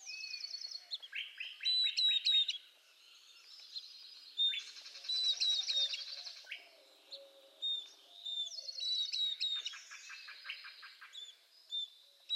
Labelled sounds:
Northern Beardless Tyrannulet (Camptostoma imberbe)
- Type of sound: dawn song